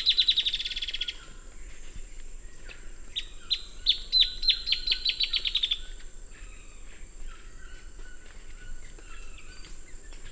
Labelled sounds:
Striated Antbird (Drymophila devillei)